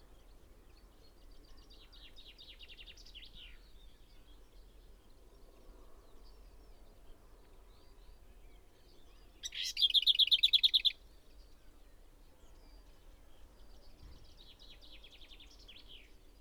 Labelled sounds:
Lesser Whitethroat (Curruca curruca)
- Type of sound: song